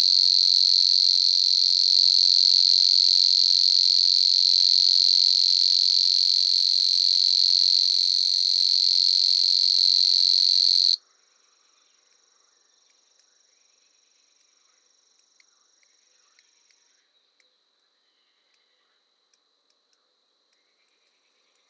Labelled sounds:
Savi's Warbler (Locustella luscinioides)